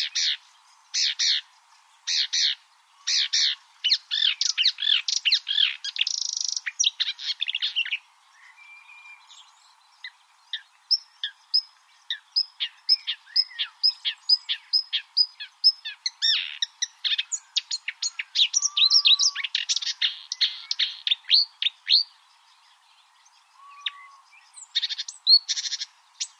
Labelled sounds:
Marsh Warbler (Acrocephalus palustris)
- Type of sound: song